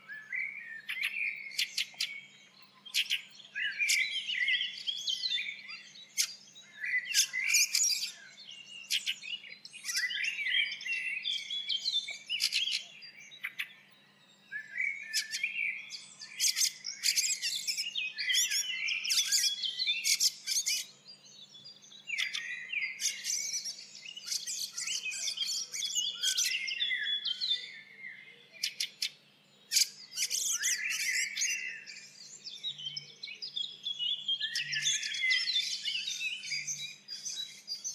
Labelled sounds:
Fieldfare (Turdus pilaris)
- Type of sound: song
- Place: Groß Schauen, Köllnitz (near Storkow (Mark)), Brandenburg, Germany
- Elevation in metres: 40
- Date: 2021-05-17 04:24